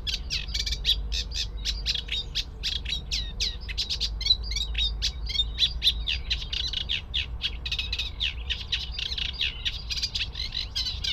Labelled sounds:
Eurasian Reed Warbler (Acrocephalus scirpaceus)
- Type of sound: song